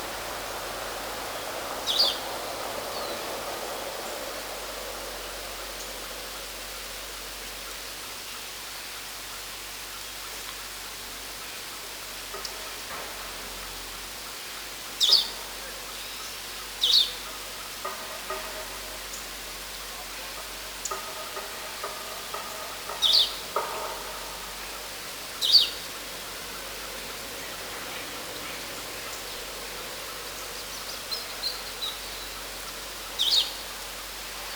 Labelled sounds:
Painted Whitestart (Myioborus pictus)
- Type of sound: call
- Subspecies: pictus
- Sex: female, uncertain
- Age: adult, uncertain
- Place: Summerhaven, Mount Lemmon, Pima County, Arizona, United States
- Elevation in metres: 2300
- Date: 2020-09-21 08:48
- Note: Normalized with light HP filtering. Calling from oak/conifer riparian habitat along ephemeral stream